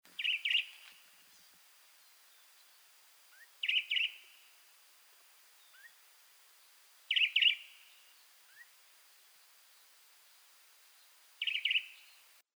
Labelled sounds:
Crissal Thrasher (Toxostoma crissale)
- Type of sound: call
- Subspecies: crissale
- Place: Silver Creek, Cave Creek Canyon, Cochise County, Arizona, United States
- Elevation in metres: 1500
- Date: 2012-09-11 07:31